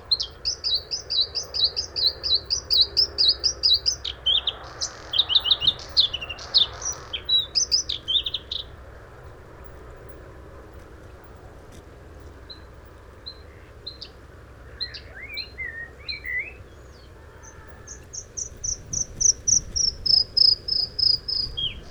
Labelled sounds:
Bluethroat (Luscinia svecica)
- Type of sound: song